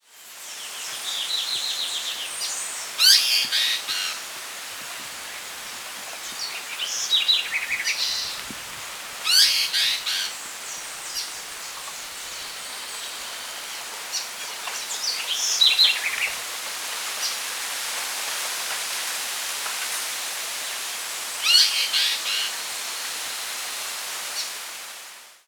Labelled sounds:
Lesser Kiskadee (Philohydor lictor)
- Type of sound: song
- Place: Kourou, Guatemala, French Guiana
- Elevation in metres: 10
- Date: 2020-02-21 18:00